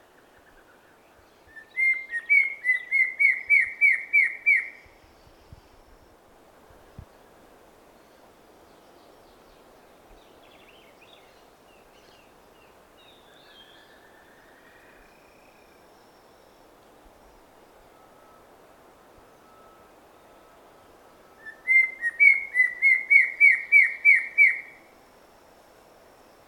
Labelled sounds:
White-browed Antpitta (Hylopezus ochroleucus)
- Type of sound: song
- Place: Mucugê, Mucugê, State of Bahia, Brazil
- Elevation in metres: 1000
- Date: 2017-11-03 07:00